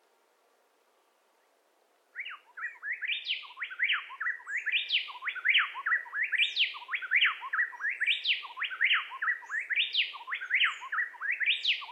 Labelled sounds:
Plain-tailed Wren (Pheugopedius euophrys)
- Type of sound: duet
- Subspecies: euophrys
- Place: Calacali (near Quito), Distrito Metropolitano de Quito, Pichincha, Ecuador
- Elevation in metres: 2800
- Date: 2016-01-26 09:00